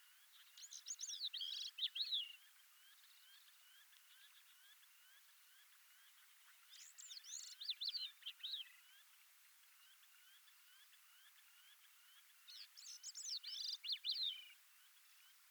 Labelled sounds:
Grey-cheeked Thrush (Catharus minimus)
- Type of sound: song
- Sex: male
- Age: adult
- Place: Toolik Field Station, North Slope, Alaska, United States
- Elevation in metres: 750
- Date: 2020-05-30 07:30